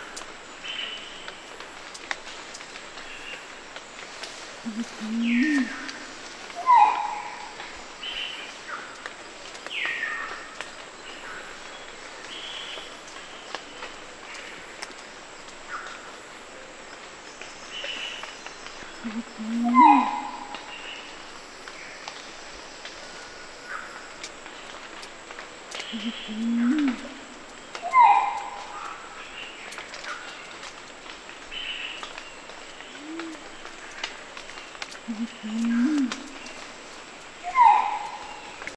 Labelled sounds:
Trumpet Manucode (Phonygammus keraudrenii)
- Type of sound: call